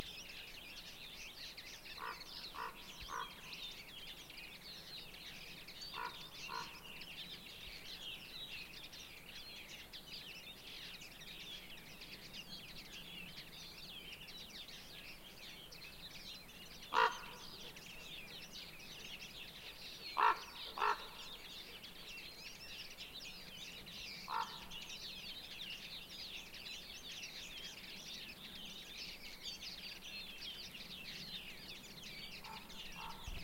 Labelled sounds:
Common Linnet (Linaria cannabina)
- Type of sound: call
- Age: adult
- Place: Medno, Brest District, Brest Region, Belarus
- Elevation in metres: 150
- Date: 2022-02-24 12:31
- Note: What do you think, it's a Greenfinch?